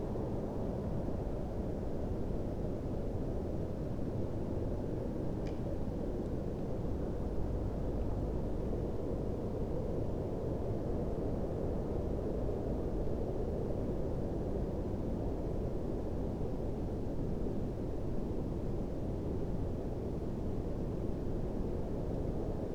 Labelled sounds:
Ural Owl (Strix uralensis)
- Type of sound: song